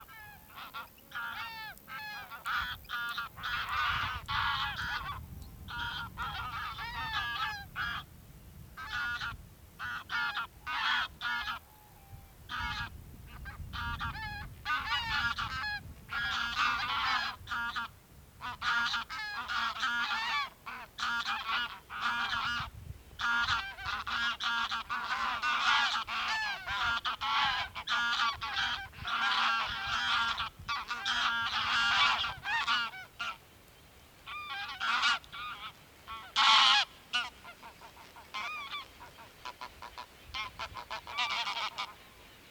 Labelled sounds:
Greylag Goose (Anser anser)
- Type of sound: flight call
- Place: Gmina Krzywiń (near Jerka), Kościan County, Greater Poland Voivodeship, Poland
- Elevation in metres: 70
- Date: 2021-08-10 09:31
- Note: Flooded meadows in small river valley. Recorder Zoom H5+Sennheiser MKE600. No edit